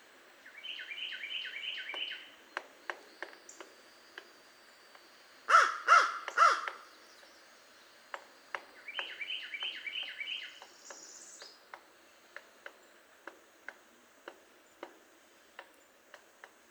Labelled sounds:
American Crow (Corvus brachyrhynchos)
- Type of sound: call